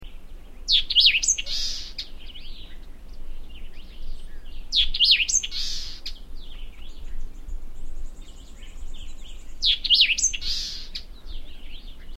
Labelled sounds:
Thick-billed Vireo (Vireo crassirostris)
- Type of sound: song
- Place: Andros, Bahamas
- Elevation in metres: 10
- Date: 2010-04-25 07:30